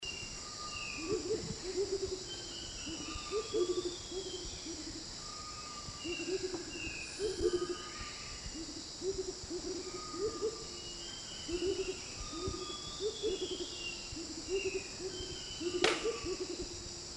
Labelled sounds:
Rufous Motmot (Baryphthengus martii)
- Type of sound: song
- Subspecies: semirufus
- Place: 30km SE San Lorenzo, Esmeraldas, Ecuador
- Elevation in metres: 120
- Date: 1997-07-27 06:15
- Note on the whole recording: Natural dawn song from a group of 5-6 birds. Excited, switching tails side to side. One was observed performing a hover-glean maneuver to capture an insect (?) from the underside of a leave, landing on a new perch about 1m from the original